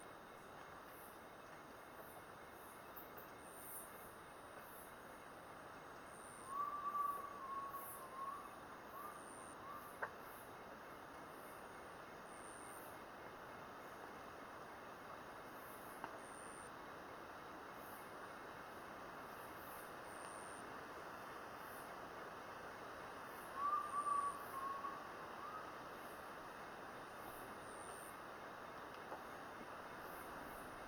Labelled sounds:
Oriental Bay Owl (Phodilus badius)
- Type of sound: song